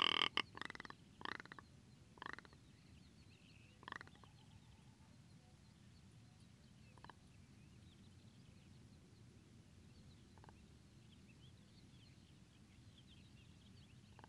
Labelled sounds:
Rock Ptarmigan (Lagopus muta)
- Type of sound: song